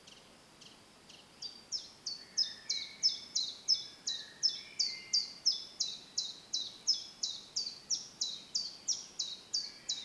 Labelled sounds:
Common Chiffchaff (Phylloscopus collybita)